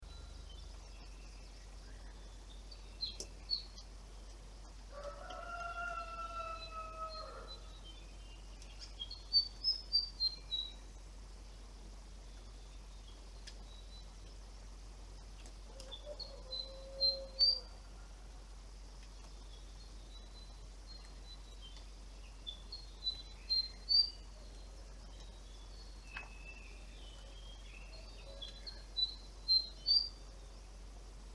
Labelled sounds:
White-throated Fantail (Rhipidura albicollis)
- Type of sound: song
- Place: Loleygaon, West Bengal, India
- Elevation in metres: 1700
- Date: 2018-04-16 04:48